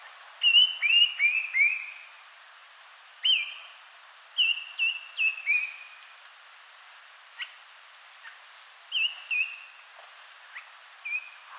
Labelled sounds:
Seychelles Black Parrot (Coracopsis barklyi)
- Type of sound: call
- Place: Baie Sainte Anne, Seychelles
- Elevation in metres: 180
- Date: 2017-10-23 15:30